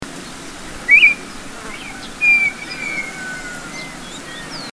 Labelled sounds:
Red-winged Tinamou (Rhynchotus rufescens)
- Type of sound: canto
- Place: Sítio Pau Preto, Potengi-CE, Ceará, Brazil
- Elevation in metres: 560
- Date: 2016-02-05 10:00
- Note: remarks:Bob tocando Xenopsaris; habitat:Mata Seca; recorder:Sony PCM-M10; microphone:Sennheiser ME-066; volume setting:6.; weather:Ensolarado